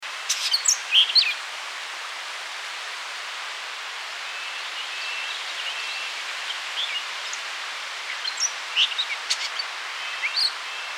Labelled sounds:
Grey Catbird (Dumetella carolinensis)
- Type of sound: song
- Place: Wenas Campground, WA, United States
- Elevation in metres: 750
- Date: 2015-06-19 10:26
- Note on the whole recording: Same bird as XC269179